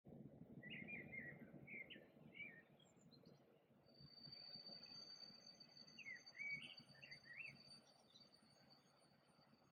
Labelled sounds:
Common Blackbird (Turdus merula)
- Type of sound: song
- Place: Piacenza, Provincia di Piacenza, Emilia-Romagna, Italy
- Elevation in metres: 60
- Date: 2017-05-09 07:00